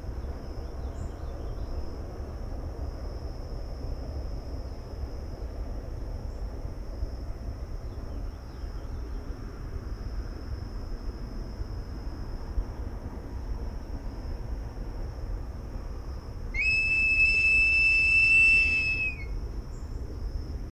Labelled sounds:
Great Black Hawk (Buteogallus urubitinga)
- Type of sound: song